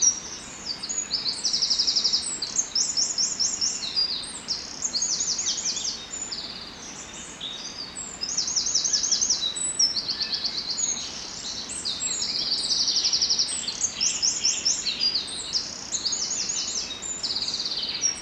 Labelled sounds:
Eurasian Wren (Troglodytes troglodytes)
- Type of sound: song